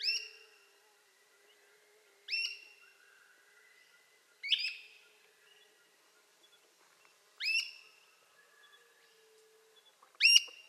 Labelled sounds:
Nutting's Flycatcher (Myiarchus nuttingi)